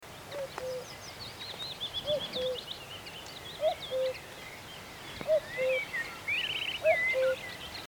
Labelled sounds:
Common Cuckoo (Cuculus canorus)
- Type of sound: song
- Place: Dwingelderveld, Drenthe, Netherlands
- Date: 2009-05-07